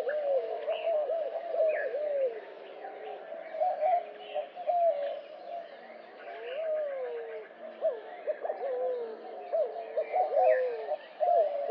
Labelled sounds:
Red-billed Pigeon (Patagioenas flavirostris)